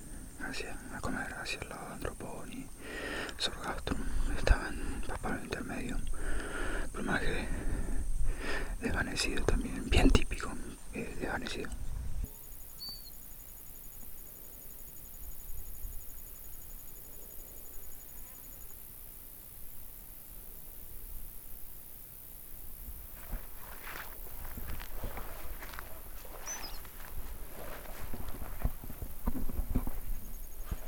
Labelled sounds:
Ibera Seedeater (Sporophila digiacomoi)
- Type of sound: song